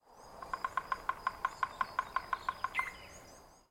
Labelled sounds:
Bearded Woodpecker (Chloropicus namaquus)
- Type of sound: drumming
- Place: Bushbuckridge (near Sabie Park), Ehlanzeni, Mpumalanga, South Africa
- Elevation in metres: 320
- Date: 2017-03-31 07:00
- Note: Single drum roll from bird seen in tall dead tree. Also Fork-tailed Drongo calling